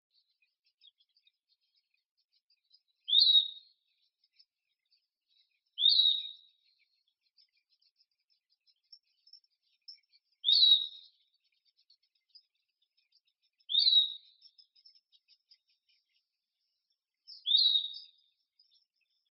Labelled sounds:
Piratic Flycatcher (Legatus leucophaius)
- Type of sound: song
- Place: Finca San Jorge, Morelia/Caquetá, Colombia
- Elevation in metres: 240
- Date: 2020-04-12 07:30